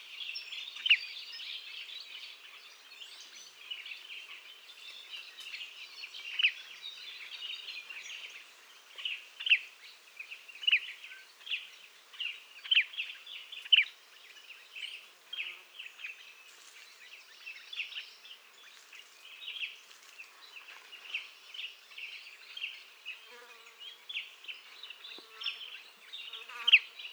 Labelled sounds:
Grey Silky-flycatcher (Ptiliogonys cinereus)
- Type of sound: call